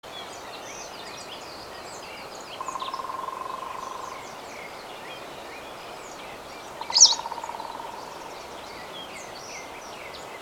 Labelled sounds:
White-backed Woodpecker (Dendrocopos leucotos)
- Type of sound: drumming
- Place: Mikhaylovskiy rayon, Primorskiy kray, Russian Federation
- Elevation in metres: 260
- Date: 2015-04-28 07:30